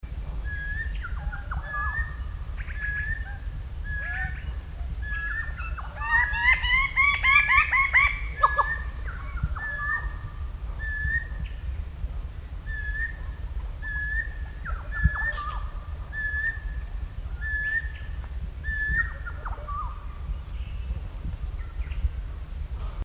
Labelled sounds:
Dwarf Koel (Microdynamis parva)
- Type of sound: song
- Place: Varirata National Park, National Capital District, Papua New Guinea
- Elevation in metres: 850
- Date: 2017-07-22 09:00